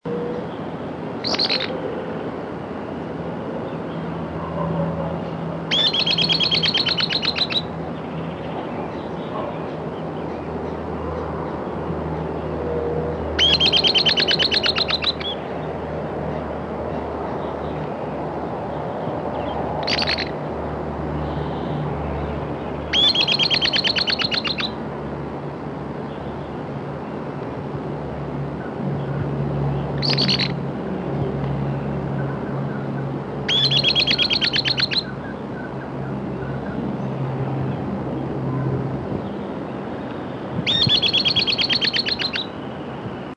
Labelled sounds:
Southern Beardless Tyrannulet (Camptostoma obsoletum)
- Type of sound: song
- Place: Chico Mendes City Park - RJ, Brazil
- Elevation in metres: 5
- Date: 2005-06-12 11:30